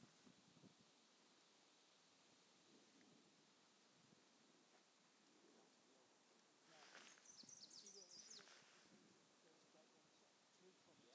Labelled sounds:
Greenish Warbler (Phylloscopus trochiloides)
- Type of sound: song